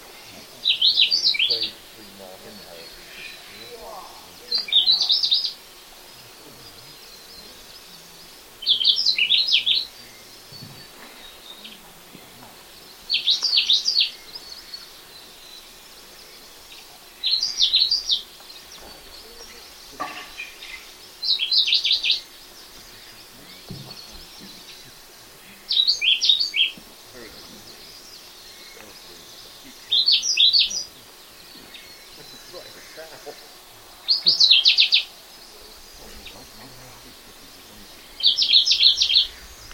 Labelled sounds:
Martens's Warbler (Phylloscopus omeiensis)
- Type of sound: song